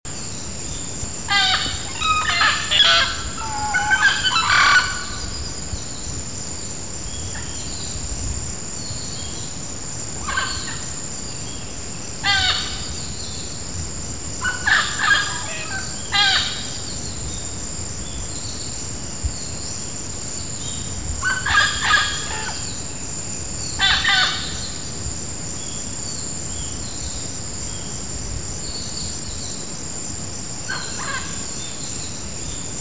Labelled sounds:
Southern Mealy Amazon (Amazona farinosa)
- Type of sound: call
- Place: Saracá-Taquera National Forest, Porto Trombetas, PA, Brazil
- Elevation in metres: 150
- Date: 2008-06-08